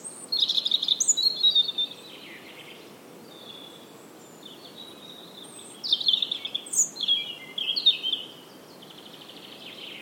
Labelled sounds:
European Robin (Erithacus rubecula)
- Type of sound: song